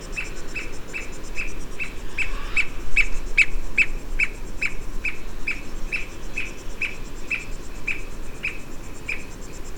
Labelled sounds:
Squirrel Cuckoo (Piaya cayana)
- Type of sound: call
- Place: Canion del Sabino, Santa MAria Tecomavaca, Mexico
- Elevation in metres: 700
- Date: 2013-07-13 11:00
- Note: Tascam DR05 et Parabole Telinga mono - Normalized with Audacity. Mexico, Tecomavaca le 13 juillet 2013